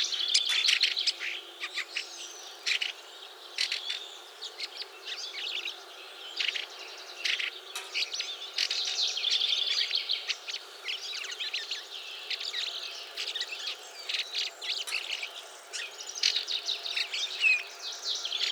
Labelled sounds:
Fieldfare (Turdus pilaris)